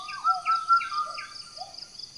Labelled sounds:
Indian Cuckoo (Cuculus micropterus)
- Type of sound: song
- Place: Hala Bala Wildlife Research Station, Tambon Lochut, Amphoe Waeng, Chang Wat Narathiwat, Thailand
- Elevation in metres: 140
- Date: 2021-04-05 06:00